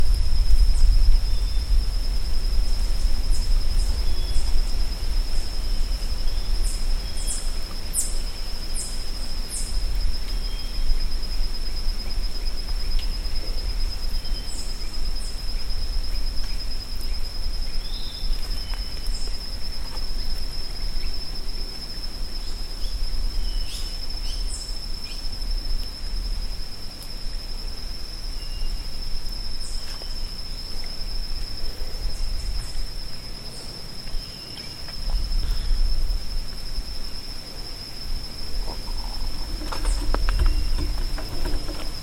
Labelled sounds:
Southern Nightingale-Wren (Microcerculus marginatus)
- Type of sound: song
- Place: Guaduas, Cundinamarca, Colombia
- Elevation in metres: 1400
- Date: 2017-02-13 14:30
- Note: One male heard on forest interior of premontane forest undergrown. Recording distance was aprox 20 meters